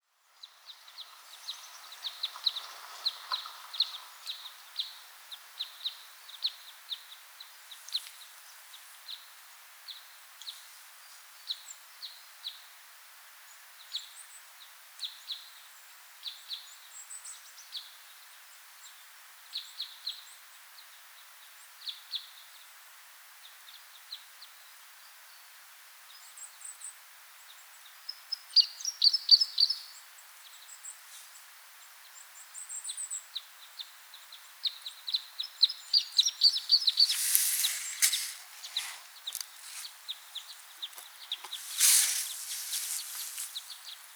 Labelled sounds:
Red Crossbill (Loxia curvirostra)
- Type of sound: call, song
- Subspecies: guillemardi
- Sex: male
- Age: adult
- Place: Mestia, Samegrelo-Zemo Svaneti, Georgia
- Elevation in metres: 1400
- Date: 2021-09-27 10:00